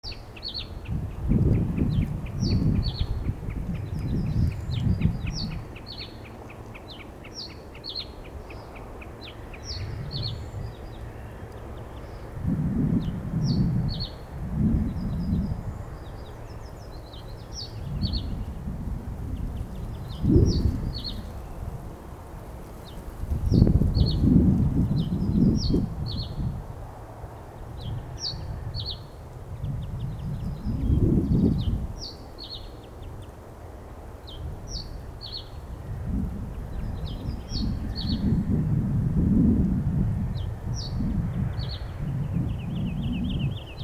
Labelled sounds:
Common Reed Bunting (Emberiza schoeniclus)
- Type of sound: song
- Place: Noyabrsk, Gorod Noyabr'sk, Yamalo-Nenetskiy, Russian Federation
- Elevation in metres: 90
- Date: 2018-06-04 07:30